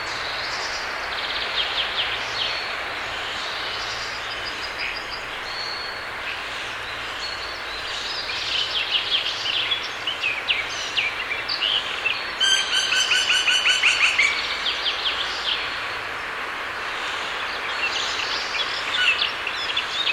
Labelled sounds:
Black Woodpecker (Dryocopus martius)
- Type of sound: song